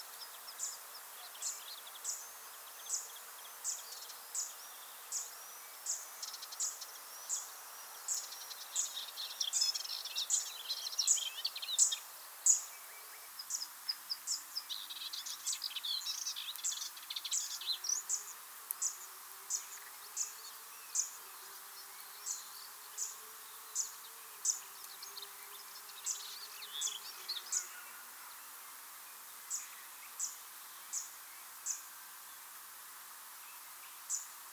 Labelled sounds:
Melodious Warbler (Hippolais polyglotta)
- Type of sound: song